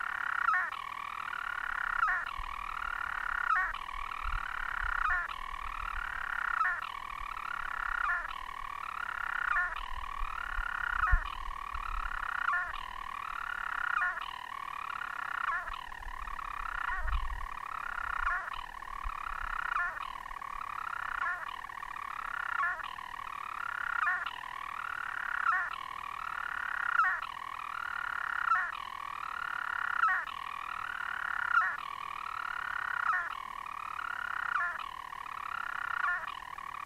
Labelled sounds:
European Storm Petrel (Hydrobates pelagicus)
- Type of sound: song